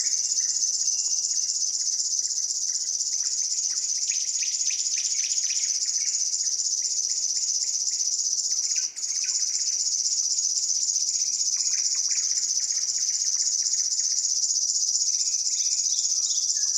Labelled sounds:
River Warbler (Locustella fluviatilis)
- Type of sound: song
- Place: Trögden, Uppsala län, Sweden
- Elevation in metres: 10
- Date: 2021-06-12 23:04
- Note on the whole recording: SNR 39dB(ISO/ITU)